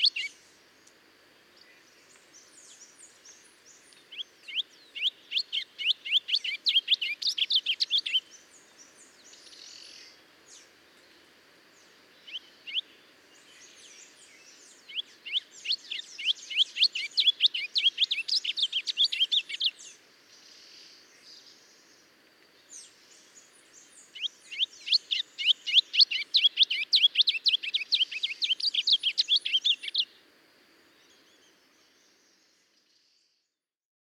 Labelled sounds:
Chiriqui Yellowthroat (Geothlypis chiriquensis)
- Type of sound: song